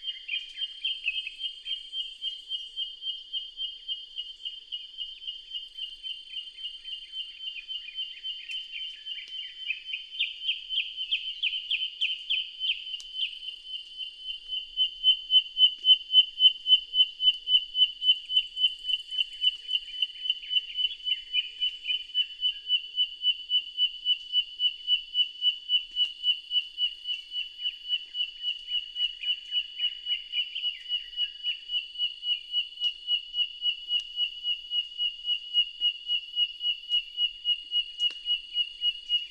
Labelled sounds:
Olive-green Camaroptera (Camaroptera chloronota)
- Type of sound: song